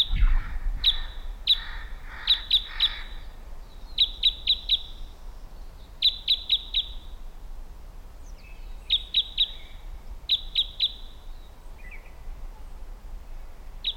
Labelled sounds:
Red Crossbill (Loxia curvirostra)
- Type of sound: flight call